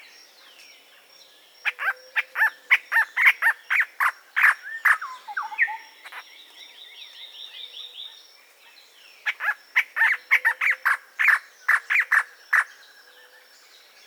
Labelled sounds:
Jet Antbird (Cercomacra nigricans)
- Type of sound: song
- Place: Mana Dulce, Cundinamarca, Colombia
- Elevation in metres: 380
- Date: 2020-03-21 07:30